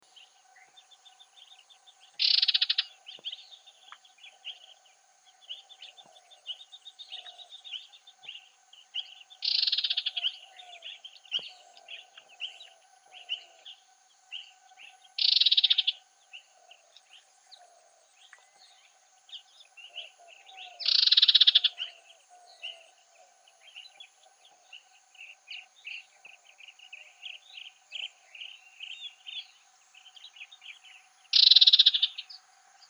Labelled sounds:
Common Iora (Aegithina tiphia)
- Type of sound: call
- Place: Pale-Velsao, Goa, India
- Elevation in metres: 0
- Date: 2020-10-11 09:00